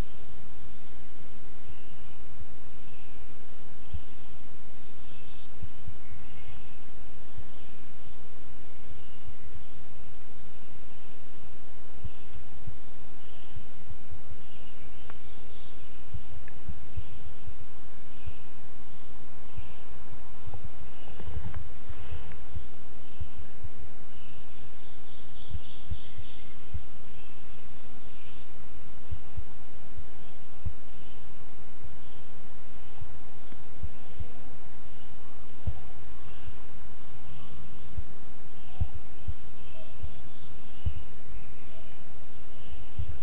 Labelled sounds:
Black-throated Green Warbler (Setophaga virens)
- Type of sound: song